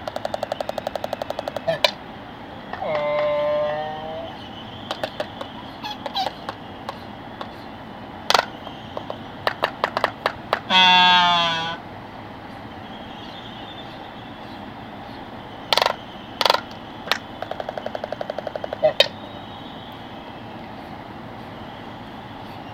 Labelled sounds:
Laysan Albatross (Phoebastria immutabilis)